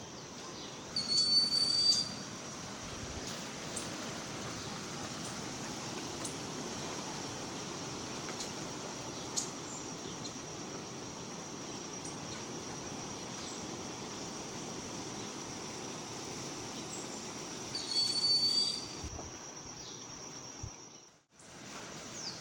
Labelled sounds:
Broad-winged Hawk (Buteo platypterus)
- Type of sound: song
- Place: El Valle de Antón, Coclé Province, Panama
- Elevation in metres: 600
- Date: 2021-03-18 16:16
- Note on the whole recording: Sections of a longer recording were spliced together here (with fade out/fade in)